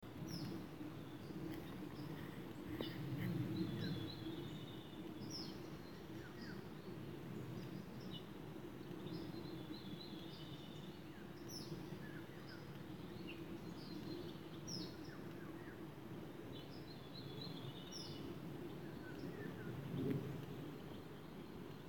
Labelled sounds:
Ortolan Bunting (Emberiza hortulana)
- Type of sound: song
- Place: Havelland (near Nennhausen), Brandenburg, Germany
- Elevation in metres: 30
- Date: 2019-06-16 12:00
- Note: I could hear several birds singing this very short melody. Habitat: agricultural land, narrow gravel road with hedgerow and tall trees, small forest. The recording was done with my smartphone. I trimmed the recording. My guess: Ortolan bunting